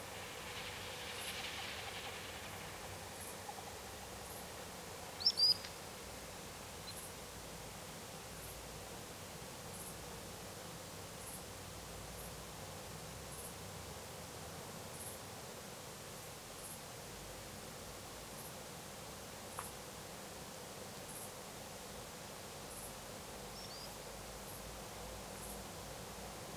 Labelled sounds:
Common Sandpiper (Actitis hypoleucos)
- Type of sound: nocturnal flight call
- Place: Rochefort, Namur, Wallonie, Belgium
- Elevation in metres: 240
- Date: 2023-07-26 02:24